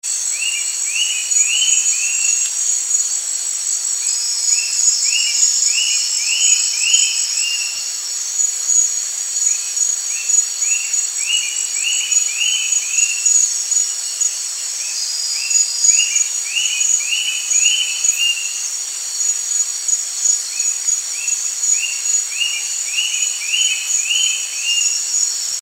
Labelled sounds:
Bright-rumped Attila (Attila spadiceus)
- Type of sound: song
- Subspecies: sclateri
- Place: Western Darien, trail to La Marea, Panama
- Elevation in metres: 200
- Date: 2009-01-19
- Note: Early morning in primary forest, filtered for insect noise